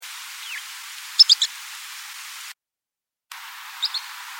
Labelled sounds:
Plain-mantled Tit-Spinetail (Leptasthenura aegithaloides)
- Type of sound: call
- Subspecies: grisescens
- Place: Tile, Chile
- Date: 1997-11-20 8:24